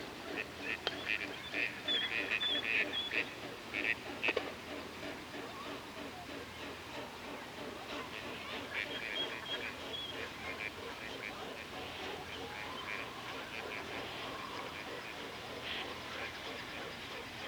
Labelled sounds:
Gadwall (Mareca strepera)
- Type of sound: call, nocturnal flight call
- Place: Radonvilliers, Aube, Grand Est, France
- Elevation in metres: 140
- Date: 2022-01-01 00:00